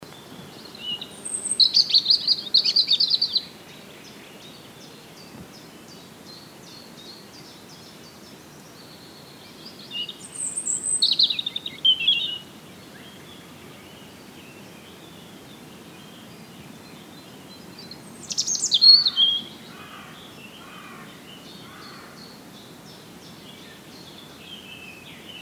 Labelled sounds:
European Robin (Erithacus rubecula)
- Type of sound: song
- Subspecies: rubecula
- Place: Hallands Väderö, Sweden
- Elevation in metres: 5
- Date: 2023-05-20 07:06